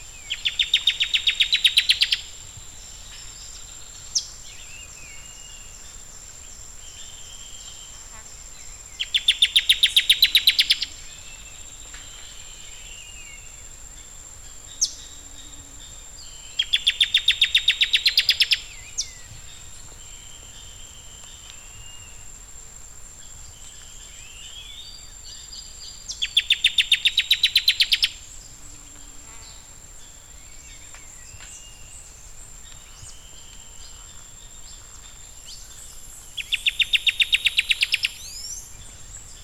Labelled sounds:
Pacific Antwren (Myrmotherula pacifica)
- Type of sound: song